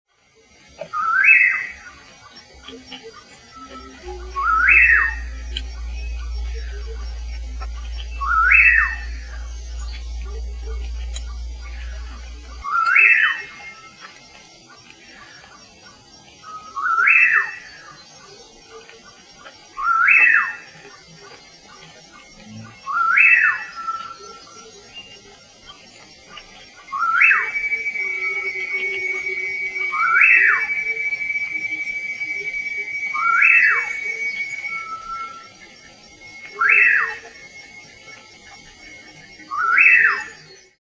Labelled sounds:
Pauraque (Nyctidromus albicollis)
- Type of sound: song
- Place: Santa Rosa National Park, Costa Rica